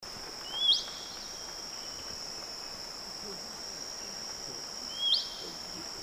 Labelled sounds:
Black-headed Whistler (Pachycephala monacha)
- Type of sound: call
- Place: Dablin Creek, Tabubil, Western Province, Papua New Guinea
- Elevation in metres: 1000
- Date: 2009-07-12 09:00